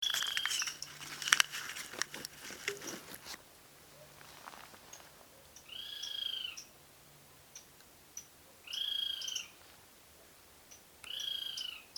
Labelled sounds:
Pale-bellied Tapaculo (Scytalopus griseicollis)
- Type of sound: song
- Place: Parque Ecológico Pionono Sopó, Cundinamarca, Colombia
- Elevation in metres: 3100
- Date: 2015-01-20 08:30